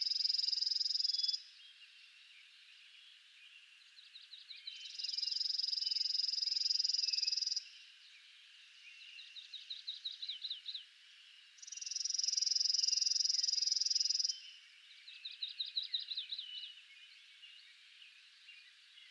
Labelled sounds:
Chipping Sparrow (Spizella passerina)
- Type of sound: song